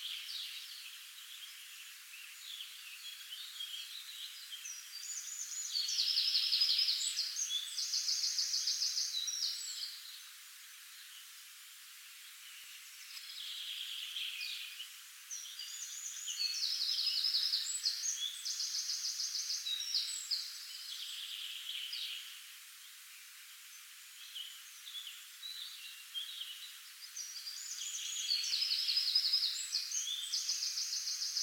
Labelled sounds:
Eurasian Wren (Troglodytes troglodytes)
- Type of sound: song